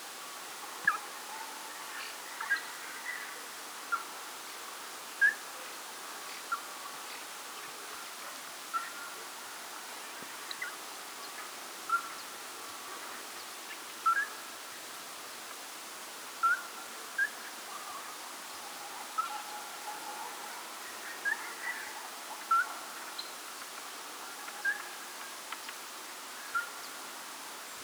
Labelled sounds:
Moustached Turca (Pteroptochos megapodius)